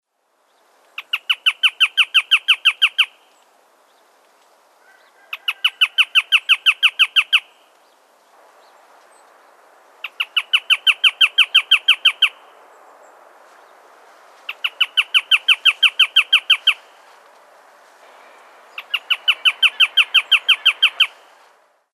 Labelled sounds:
Ochre-flanked Tapaculo (Eugralla paradoxa)
- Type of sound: song
- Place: Puyehue, X Region, Chile
- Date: 2003-10-10